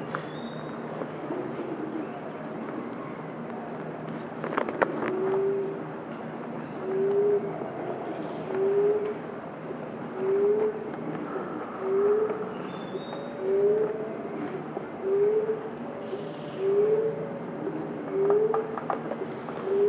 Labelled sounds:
Common Emerald Dove (Chalcophaps indica)
- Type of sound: song